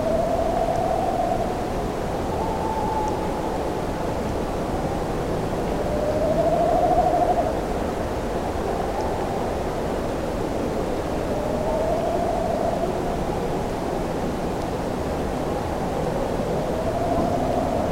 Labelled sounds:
Tawny Owl (Strix aluco)
- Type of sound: song